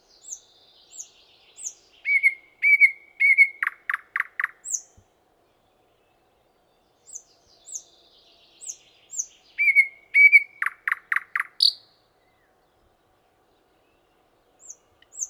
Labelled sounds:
Thrush Nightingale (Luscinia luscinia)
- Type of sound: song